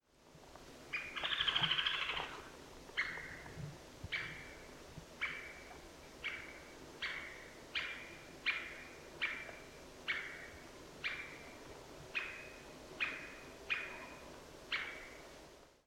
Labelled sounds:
Eurasian Three-toed Woodpecker (Picoides tridactylus)
- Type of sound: call
- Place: Stor-Bränntjärnmyran, Vindeln Municipality, Västerbottens län, Sweden
- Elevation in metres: 220
- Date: 2020-11-24 09:00
- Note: Old-growth boreal forest dominated by Norway spruce (Nature reserve)